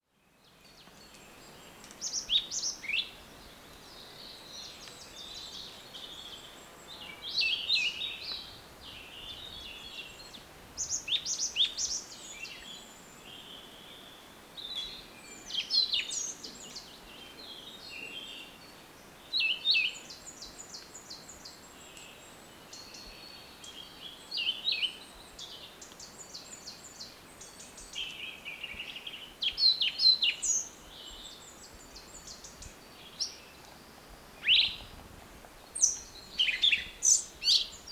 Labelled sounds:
Atlas Pied Flycatcher (Ficedula speculigera)
- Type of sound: call, song
- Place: Ain Draham, Jendouba, Tunisia
- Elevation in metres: 700
- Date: 2015-05-13 10:00